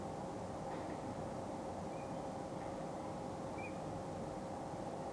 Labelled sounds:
Eurasian Teal (Anas crecca)
- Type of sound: flight call, nocturnal flight call
- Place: Villeneuve-d'Ascq, Nord, Hauts-de-France, France
- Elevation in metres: 40
- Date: 2018-09-02 00:56